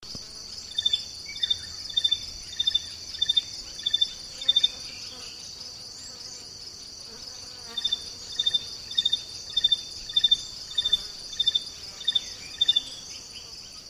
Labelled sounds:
Stierling's Wren-Warbler (Calamonastes stierlingi)
- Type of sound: song
- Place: Lusaka East Forest Reserve, Zambia
- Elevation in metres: 1300
- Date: 2014-12-24 08:00
- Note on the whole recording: Same individual bird as in previous recording